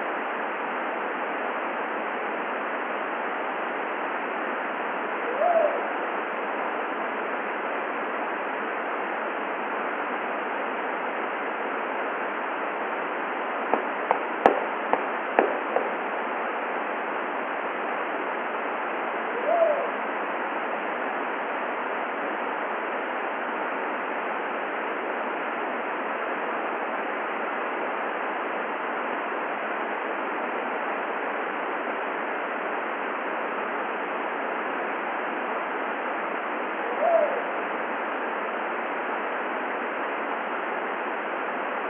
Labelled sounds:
African Wood Owl (Strix woodfordii)
- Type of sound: call